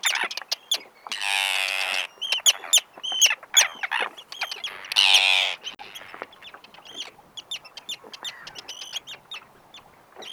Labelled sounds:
Arctic Tern (Sterna paradisaea)